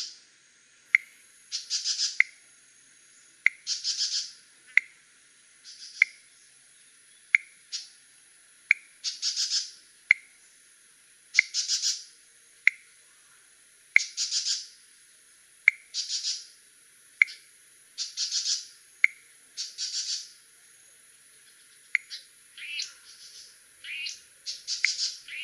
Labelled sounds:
Orange Fruit Dove (Ptilinopus victor)
- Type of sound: song